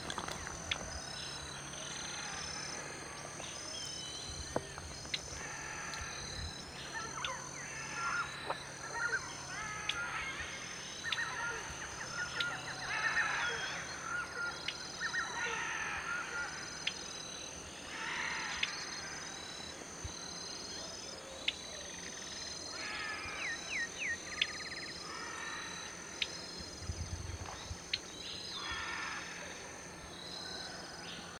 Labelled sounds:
Black-backed Water Tyrant (Fluvicola albiventer)
- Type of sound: call